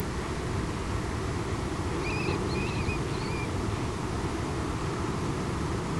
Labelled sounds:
European Golden Plover (Pluvialis apricaria)
- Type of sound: nocturnal flight call
- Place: Tory Island, County Donegal, County Donegal, Ireland
- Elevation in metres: 10
- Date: 2021-08-03 03:30